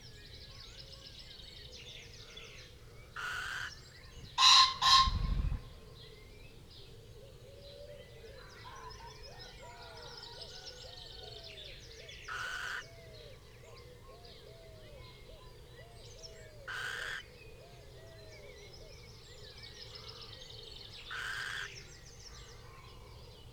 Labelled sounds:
Little Owl (Athene noctua)
- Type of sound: call
- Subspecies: vidalii
- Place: Ryedale District, (near Helperthorpe), North Yorkshire, England, United Kingdom
- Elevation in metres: 70
- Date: 2019-04-22 05:25
- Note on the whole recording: Little owl call ... not filtered ... pre-amped mics in SASS ... background noise ... recorded close to little owl nest site ... taken from extended recording